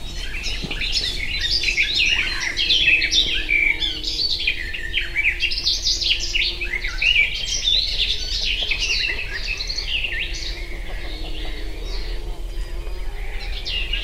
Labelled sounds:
Garden Warbler (Sylvia borin)
- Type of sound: imitation, song
- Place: Mörkö, Södermanland, Sweden
- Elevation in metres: 0
- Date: 2020-06-08 03:37
- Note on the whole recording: Brief mimicry of Hippolais icterina 00:46.65-00:47.31 The time references might not accurately point to the actual referred times, as discussed in Forum topic 25398 Also, the interval end times will point to respective interval start times, as discussed in Improved time markers